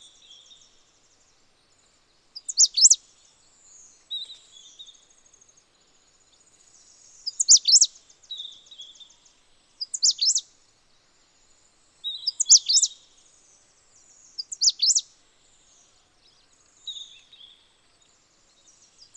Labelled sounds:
Tytler's Leaf Warbler (Phylloscopus tytleri)
- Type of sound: song